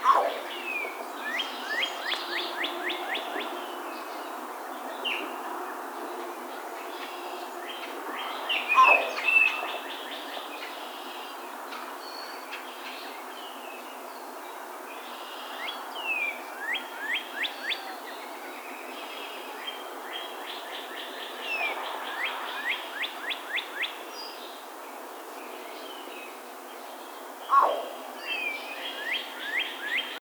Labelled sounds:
Green Heron (Butorides virescens)
- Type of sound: call